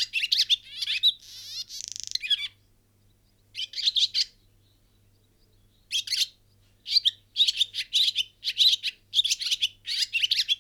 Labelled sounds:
Barn Swallow (Hirundo rustica)
- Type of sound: song